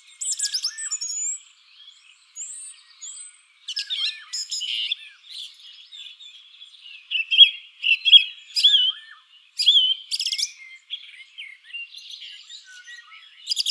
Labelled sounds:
Song Thrush (Turdus philomelos)
- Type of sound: song